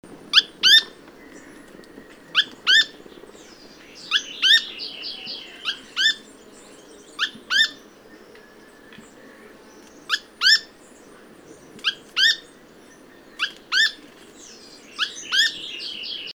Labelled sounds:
Azara's Spinetail (Synallaxis azarae)
- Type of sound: call
- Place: Cueva Blanca, PN Yanachaga-Chemillen, Pasco, Peru
- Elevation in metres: 1600
- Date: 2010-08-17 9:15